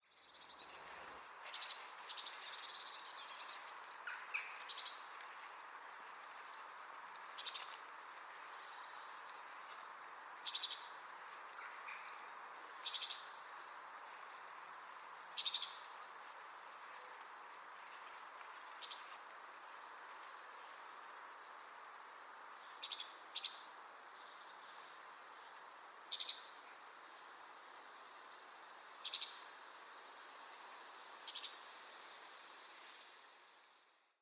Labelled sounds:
Great Tit (Parus major)
- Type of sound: call
- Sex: male
- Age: adult
- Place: Genneper Parken, Eindhoven, Noord-Brabant, Netherlands
- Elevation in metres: 20
- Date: 2023-01-18 11:50